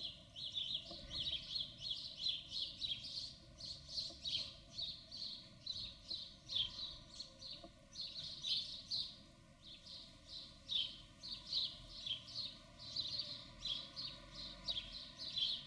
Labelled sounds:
House Sparrow (Passer domesticus)